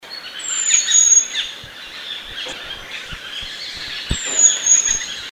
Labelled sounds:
Small Niltava (Niltava macgrigoriae)
- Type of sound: song
- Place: Sat Tal, Naini Tal area, Uttarakhand, India